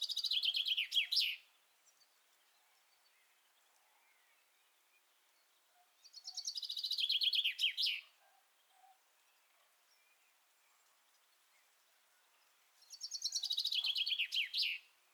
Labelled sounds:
Common Chaffinch (Fringilla coelebs)
- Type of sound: song